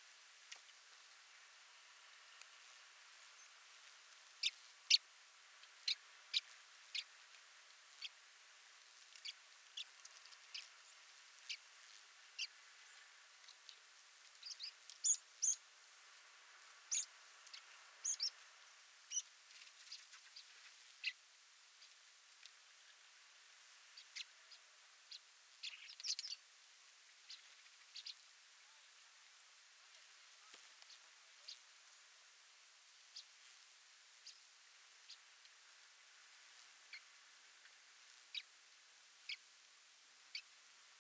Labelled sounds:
European Rock Pipit (Anthus petrosus)